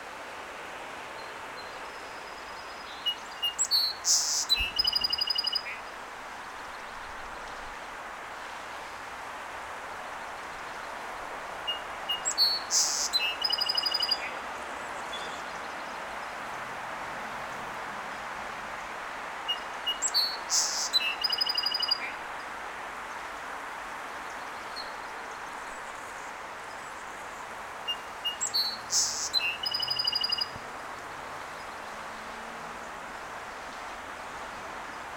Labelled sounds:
Song Sparrow (Melospiza melodia)
- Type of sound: song